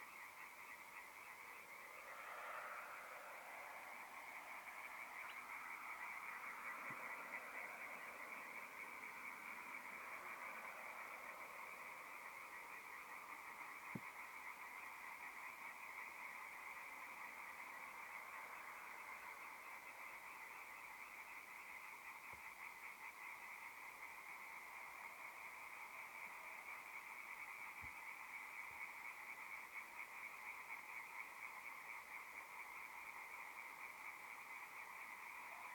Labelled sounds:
Spotted Crake (Porzana porzana)
- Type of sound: song